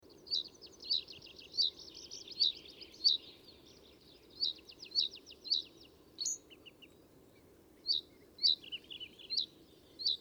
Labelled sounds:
Common Reed Bunting (Emberiza schoeniclus)
- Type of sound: song
- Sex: male
- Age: adult
- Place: Åsnes, Hedmark, Norway
- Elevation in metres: 220
- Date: 2022-05-05 09:21